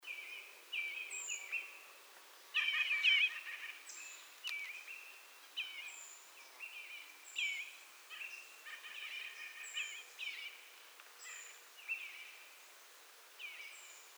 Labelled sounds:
Eastern Bluebird (Sialia sialis)
- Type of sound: flight call
- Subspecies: fulva
- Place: Mesa El Campanero, Yécora, Sonora, Mexico
- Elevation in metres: 2000
- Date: 2013-08-16 08:02